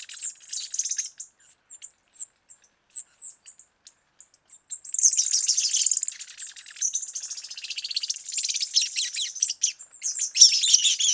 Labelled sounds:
Orange-browed Hemispingus (Kleinothraupis calophrys)
- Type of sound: call